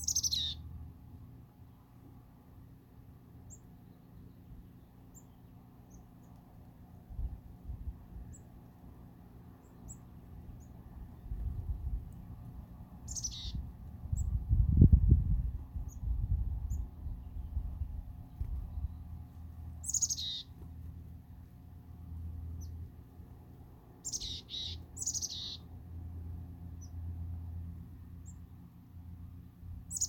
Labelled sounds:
Mountain Chickadee (Poecile gambeli)
- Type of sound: call